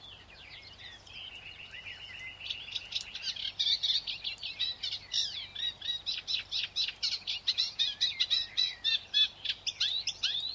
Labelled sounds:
Eurasian Reed Warbler (Acrocephalus scirpaceus)
- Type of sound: song